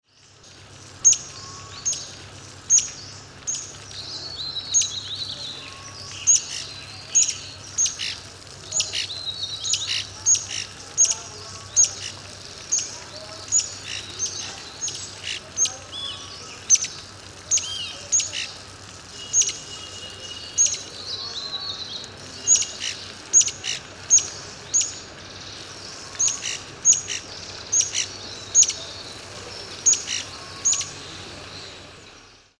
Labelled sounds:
Streaked Laughingthrush (Trochalopteron lineatum)
- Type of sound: call
- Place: Sea Green Cafe, Uttarakhand, India
- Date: 2019-04-17 9:08